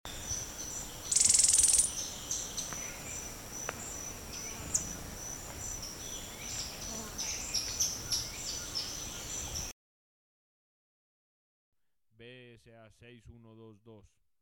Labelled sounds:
Rufous-backed Stipplethroat (Epinecrophylla haematonota)
- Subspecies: haematonota
- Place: PNN Chiribiquete, cunaré- Amú, Colombia
- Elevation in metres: 350
- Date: 2001-01-02